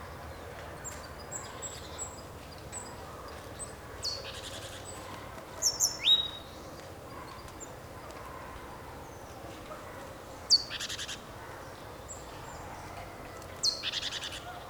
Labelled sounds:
Great Tit (Parus major)
- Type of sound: alarm call